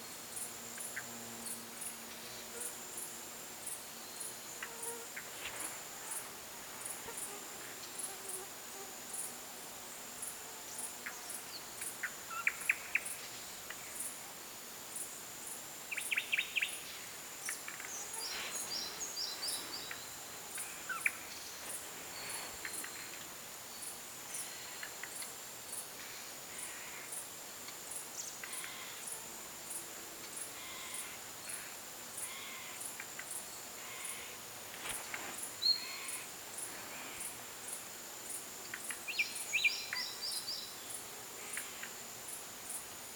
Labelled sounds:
Red-breasted Flycatcher (Ficedula parva)
- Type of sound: song